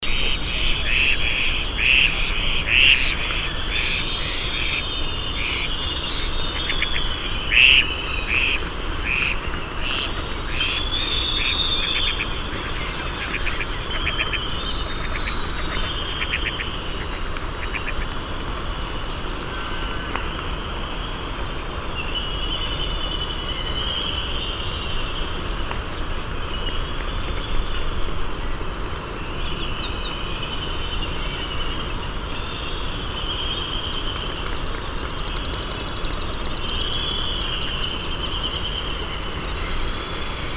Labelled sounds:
Laysan Duck (Anas laysanensis)
- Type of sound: call
- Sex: female, male
- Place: Sand Island Midway Atoll, United States
- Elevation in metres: 10
- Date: 2012-03-18 07:20
- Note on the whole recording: Laysan duck soundscape ... parabolic